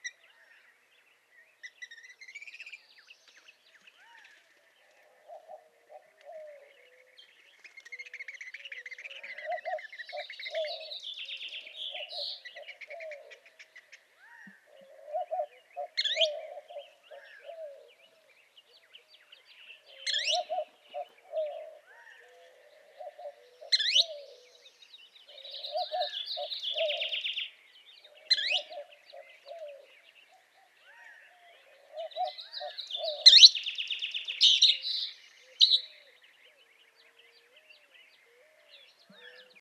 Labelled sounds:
Thick-billed Kingbird (Tyrannus crassirostris)
- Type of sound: call